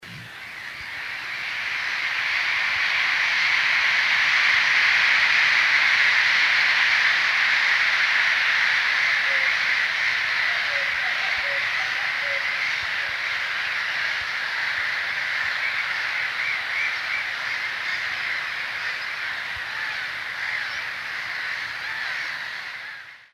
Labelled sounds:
Black-headed Gull (Chroicocephalus ridibundus)
- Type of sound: call
- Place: Gurre Sø, Denmark
- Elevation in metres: 10
- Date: 1982-05-23
- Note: Tape ref. 1B 355-368